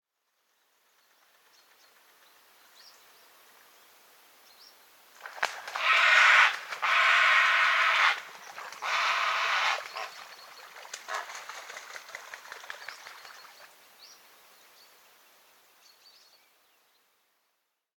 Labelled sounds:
Grey Heron (Ardea cinerea)
- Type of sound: alarm call
- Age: adult
- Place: Valle del Guadiato (near Villaviciosa de Córdoba), Córdoba, Andalucía, Spain
- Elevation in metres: 320
- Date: 2023-11-21
- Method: in the hand